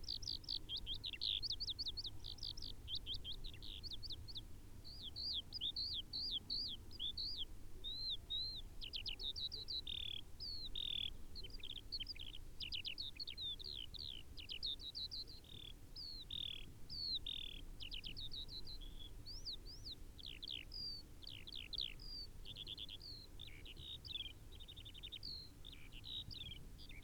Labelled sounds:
Eurasian Skylark (Alauda arvensis)
- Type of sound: song